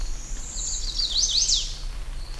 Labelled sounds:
Chestnut-sided Warbler (Setophaga pensylvanica)
- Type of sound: song
- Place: Michigan, St. Clair County, United States
- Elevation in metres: 250
- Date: 2008-06-15